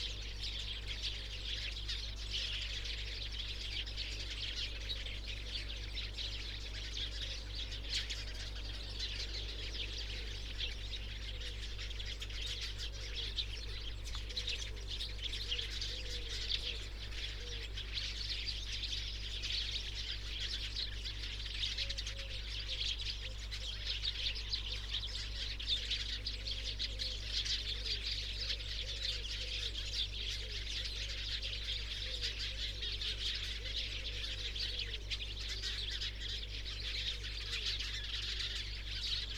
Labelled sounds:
Eurasian Tree Sparrow (Passer montanus)
- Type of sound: call
- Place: Ryedale District (near Helperthorpe), North Yorkshire, England, United Kingdom
- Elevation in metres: 80
- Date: 2016-08-09 05:49